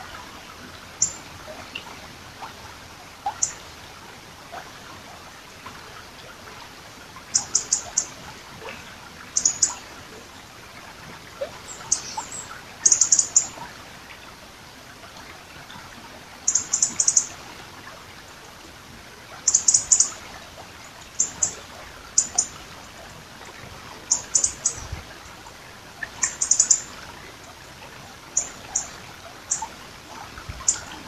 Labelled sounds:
European Robin (Erithacus rubecula)
- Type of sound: call